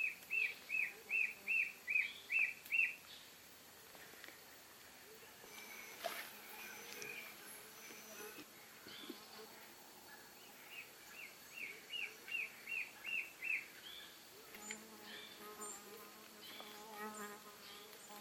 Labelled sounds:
Rufous-capped Nunlet (Nonnula ruficapilla)
- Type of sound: song